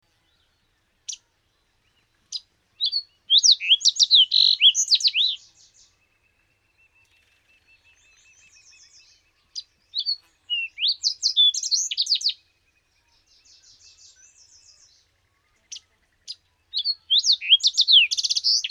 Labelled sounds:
Sooty Fox Sparrow (Passerella unalaschcensis)
- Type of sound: song
- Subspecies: insularis
- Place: Roslyn Creek, Chiniak Highway, Kodiak Island, Alaska, United States
- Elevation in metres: 10
- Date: 2013-06-16 12:00
- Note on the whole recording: natural vocalization; song from a bird perched mid-way up a large Sitka spruce in mixed spruce-willow forest